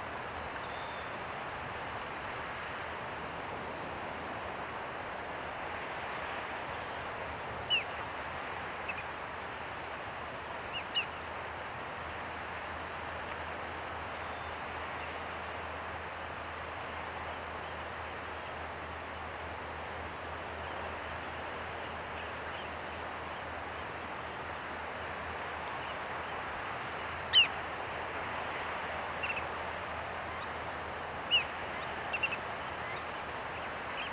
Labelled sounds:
Ruddy Turnstone (Arenaria interpres)